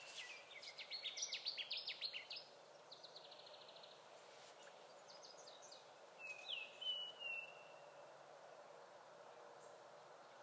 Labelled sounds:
Connecticut Warbler (Oporornis agilis)
- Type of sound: song
- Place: Elsen's Hill, DuPage County, Illinois, United States
- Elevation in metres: 240
- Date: 2015-05-19 07:00